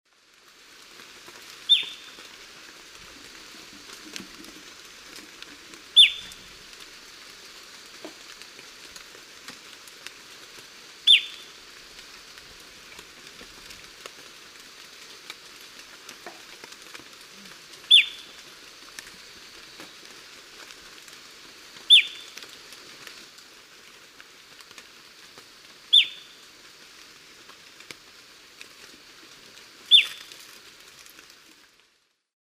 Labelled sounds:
Rufous-capped Antthrush (Formicarius colma)
- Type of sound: call
- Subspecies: nigrifrons
- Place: Orellana: Right (s) bank Río Napo opposite 'La Selva Lodge' and 'Sacha Lodge', Ecuador
- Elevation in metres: 235